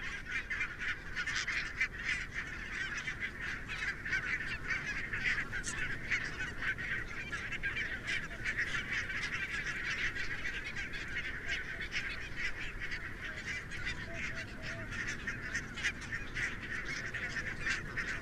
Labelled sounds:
Barnacle Goose (Branta leucopsis)